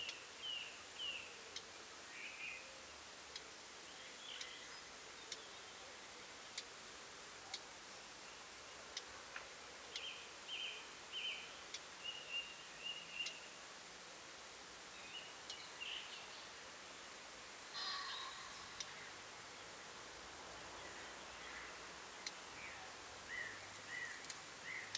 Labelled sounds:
Marsh Warbler (Acrocephalus palustris)